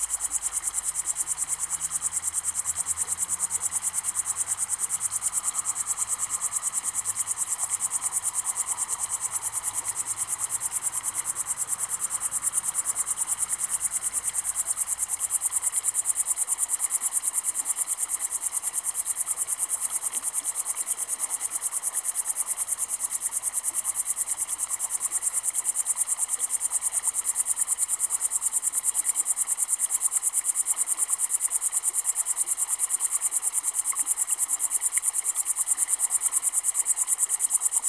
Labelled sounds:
Upland Green Bush-cricket (Tettigonia cantans)
- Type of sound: calling song